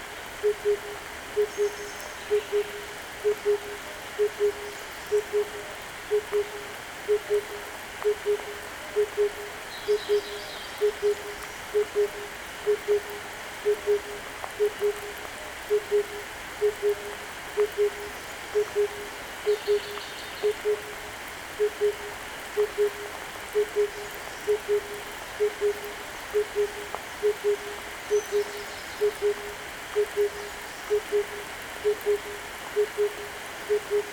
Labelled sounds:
Oriental Cuckoo (Cuculus optatus)
- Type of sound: song